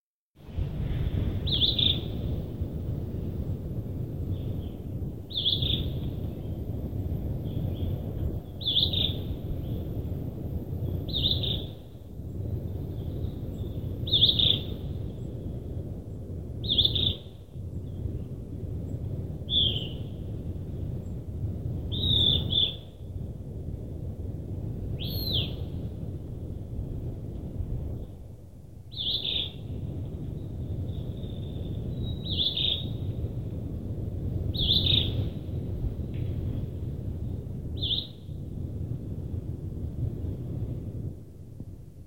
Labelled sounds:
Caribbean Elaenia (Elaenia martinica)
- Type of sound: call, song
- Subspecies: chinchorrensis
- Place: Caye Caulker, Belize
- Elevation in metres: 0
- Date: 2016-06-19 11:30
- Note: Sorry for the poor recording - I took it with my phone, but I thought I should upload it as there are no recordings from this disjunct population on xeno-canto. Sub-specific identification based on location